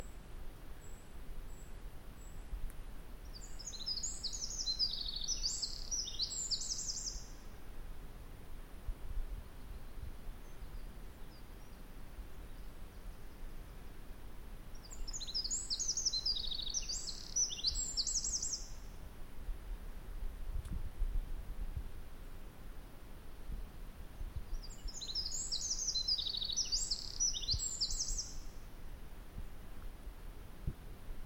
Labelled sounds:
Eurasian Wren (Troglodytes troglodytes)
- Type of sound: song
- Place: Tranemo, Västra Götaland County, Sweden
- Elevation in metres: 220
- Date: 2013-08-12 10:30